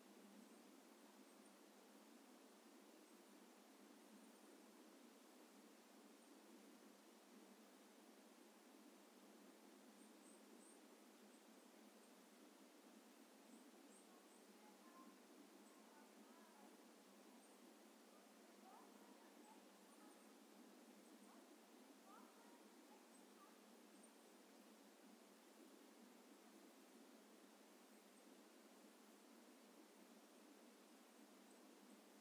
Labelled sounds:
Goldcrest (Regulus regulus)